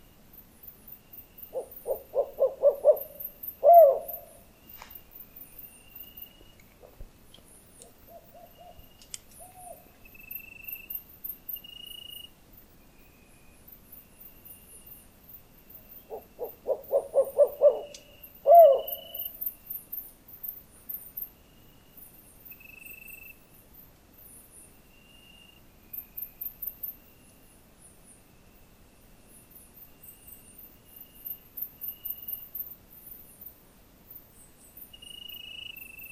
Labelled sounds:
Rufous-banded Owl (Strix albitarsis)
- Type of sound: alarm call, song
- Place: Yanayacu Biol. Stat., Cosanga, Provincia de Napo, Ecuador
- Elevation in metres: 2100
- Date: 2009-11-09 21:00
- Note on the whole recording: together 4 males, on the end male alarm call